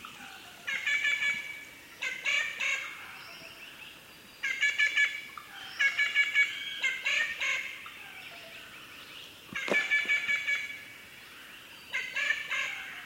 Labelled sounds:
Rufous Treepie (Dendrocitta vagabunda)
- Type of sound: call
- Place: Mae Ping, Thailand
- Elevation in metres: 440
- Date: 2015-02-25 08:30